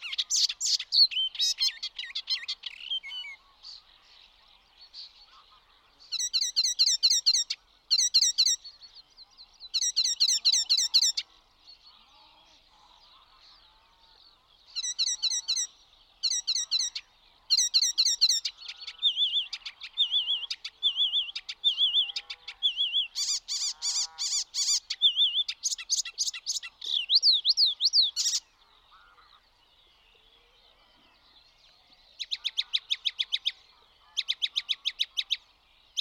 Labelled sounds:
Icterine Warbler (Hippolais icterina)
- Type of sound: song